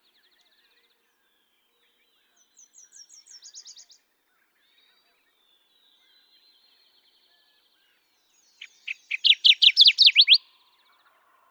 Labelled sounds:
Kirtland's Warbler (Setophaga kirtlandii)
- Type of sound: song